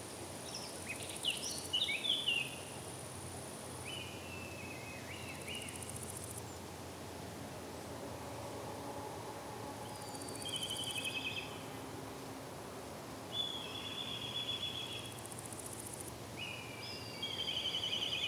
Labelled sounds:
Black Kite (Milvus migrans)
- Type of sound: call